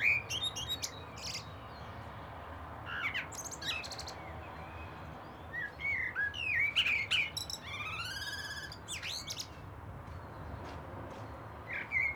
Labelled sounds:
Common Blackbird (Turdus merula)